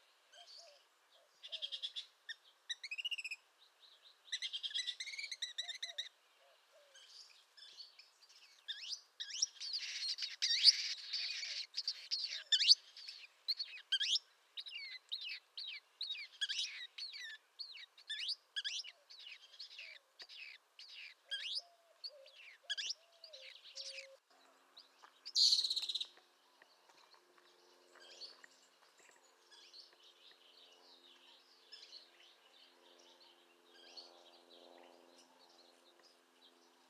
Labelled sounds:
Thick-billed Kingbird (Tyrannus crassirostris)